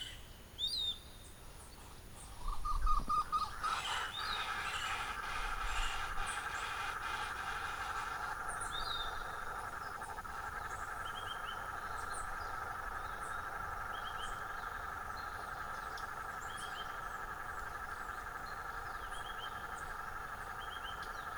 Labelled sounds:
Greater Ani (Crotophaga major)